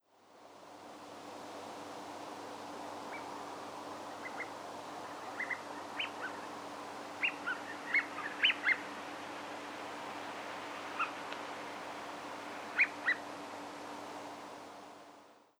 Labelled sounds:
Eurasian Wigeon (Mareca penelope)
- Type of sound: nocturnal flight call
- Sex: male
- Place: Tartu, Tartu City, Tartu maakond, Estonia
- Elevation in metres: 70
- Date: 2022-04-12 03:00